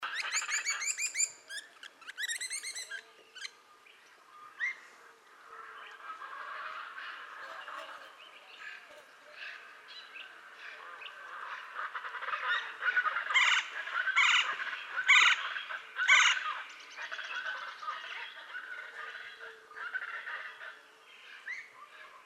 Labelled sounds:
Nutting's Flycatcher (Myiarchus nuttingi)
- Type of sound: call, interaction calls
- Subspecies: inquietus
- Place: Cañón Cieneguilla, Alamos, Sonora, MX, Mexico
- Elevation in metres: 400
- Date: 2018-05-14 08:17